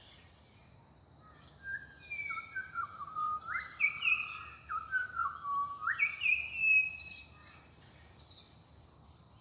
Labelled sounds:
Pied Butcherbird (Cracticus nigrogularis)
- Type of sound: call
- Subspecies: nigrogularis
- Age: adult
- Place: Aspley, Brisbane City, Queensland, Australia
- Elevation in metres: 30
- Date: 2019-12-12 06:38